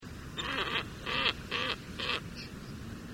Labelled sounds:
Glossy Ibis (Plegadis falcinellus)
- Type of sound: flight call
- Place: Torres de Segre, Segrià, Catalunya, Spain
- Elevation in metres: 120
- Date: 2021-08-23 10:00